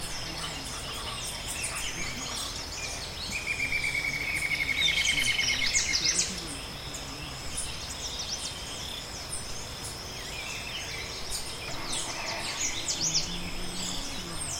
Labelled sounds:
Straight-billed Woodcreeper (Dendroplex picus)
- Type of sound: song
- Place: Guaduas, Cundinamarca, Colombia
- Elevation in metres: 1400
- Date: 2017-02-12 07:00
- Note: same individual as XC383590 but with a pause of 2 minutes